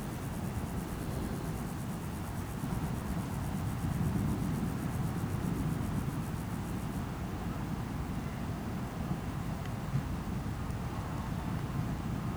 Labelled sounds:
Italian Dune Grasshopper (Omocestus uvarovi)
- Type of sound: calling song